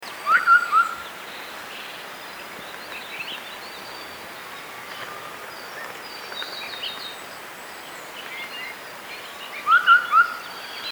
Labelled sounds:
Streak-breasted Scimitar Babbler (Pomatorhinus ruficollis)
- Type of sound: call
- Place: Emei Feng summit, China
- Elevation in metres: 1550
- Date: 2019-05-21 07:45